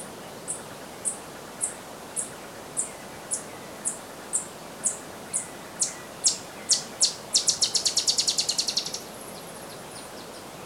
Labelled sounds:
Common Bush Tanager (Chlorospingus flavopectus)
- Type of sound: song